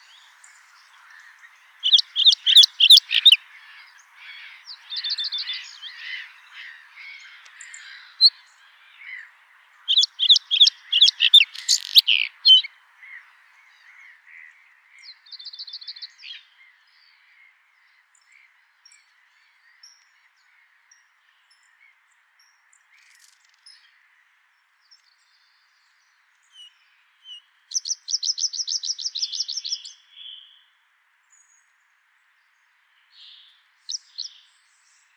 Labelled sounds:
Bluethroat (Luscinia svecica)
- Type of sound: song
- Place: Trappes, Yvelines, Île-de-France, France
- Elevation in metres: 160
- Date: 2018-03-24 08:00